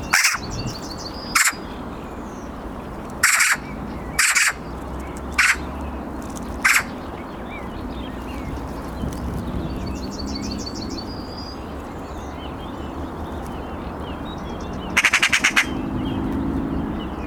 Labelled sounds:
Eurasian Magpie (Pica pica)
- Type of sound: call